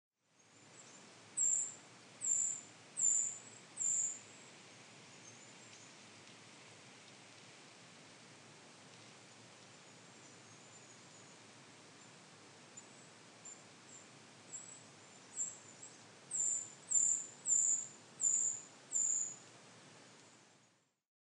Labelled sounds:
Eurasian Treecreeper (Certhia familiaris)
- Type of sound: call
- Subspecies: familiaris
- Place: Rötmyran, Östervåla area, Uppland, Sweden
- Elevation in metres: 80
- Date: 2014-03-11 08:00